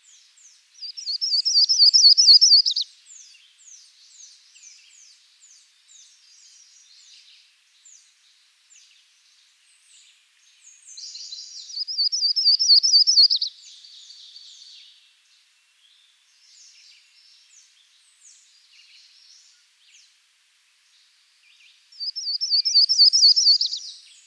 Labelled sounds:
Myrtle Warbler (Setophaga coronata)
- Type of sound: song